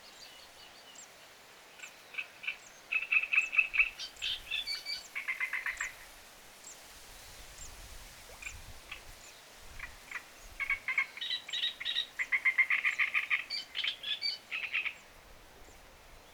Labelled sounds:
Great Reed Warbler (Acrocephalus arundinaceus)
- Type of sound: song